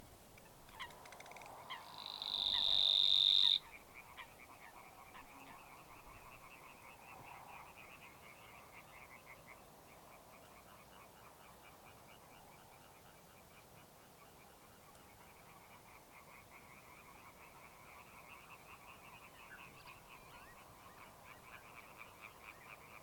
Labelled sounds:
Savi's Warbler (Locustella luscinioides)
- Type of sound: song
- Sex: male
- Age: adult
- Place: Arrondissement de Lorient (near Plouhinec), Morbihan, Bretagne, France
- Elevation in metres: 0
- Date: 2022-04-19 22:17